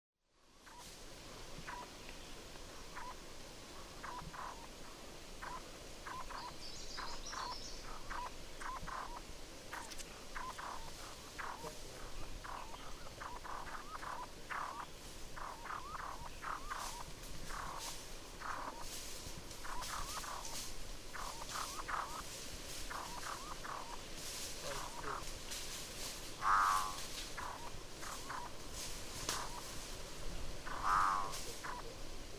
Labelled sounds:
Rufous Vanga (Schetba rufa)
- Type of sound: call
- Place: Ankarafantsika NP, Mahajanga, Madagascar
- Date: 2012-10-10 07:00